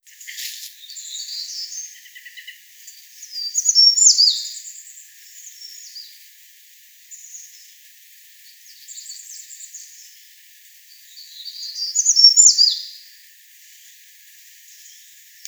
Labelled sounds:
Hermit Warbler (Setophaga occidentalis)
- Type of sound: song
- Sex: male
- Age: adult
- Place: Myrtle Point, Coos County, Oregon, United States
- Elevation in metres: 150
- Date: 2021-04-21 10:07